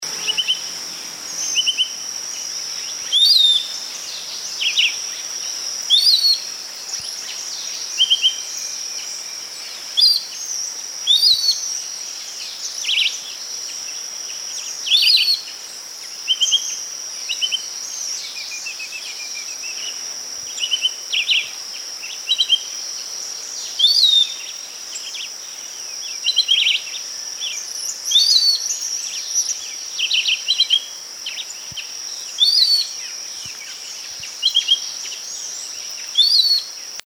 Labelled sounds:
Piratic Flycatcher (Legatus leucophaius)
- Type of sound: song
- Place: Ubatuba, SP. Corcovado, Brazil
- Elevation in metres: 380
- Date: 1996-01-31 07:00